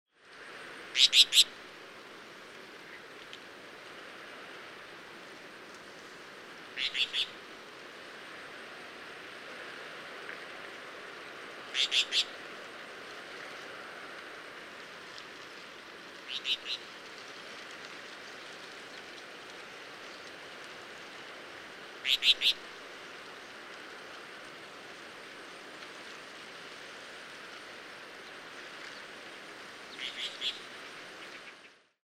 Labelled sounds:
Yellow-billed Shrike (Corvinella corvina)
- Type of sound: call
- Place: Tujering, Gambia
- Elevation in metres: 20
- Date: 2018-06-19 17:30